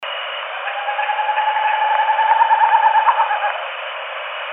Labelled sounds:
'Santa Marta' Screech-Owl (Megascops sp)
- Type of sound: call
- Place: RNA El Dorado, Sierra de Santa Marta, Magdalena, Colombia
- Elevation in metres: 2000
- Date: 2007-08-25 21:00